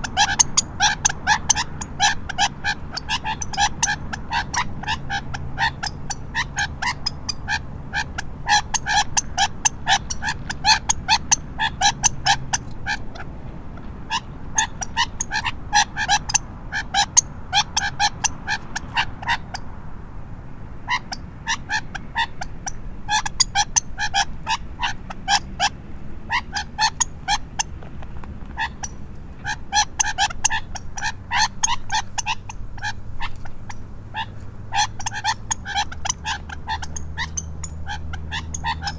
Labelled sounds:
Gambel's Quail (Callipepla gambelii)
- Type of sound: call